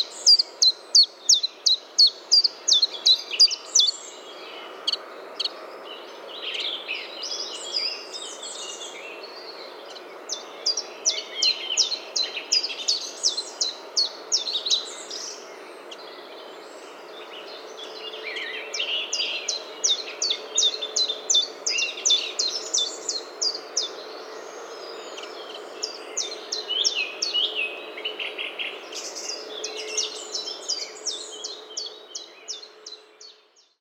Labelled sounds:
Common Chiffchaff (Phylloscopus collybita)